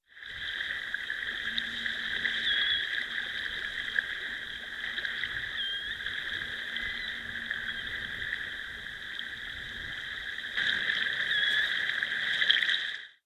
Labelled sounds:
Baird's Sandpiper (Calidris bairdii)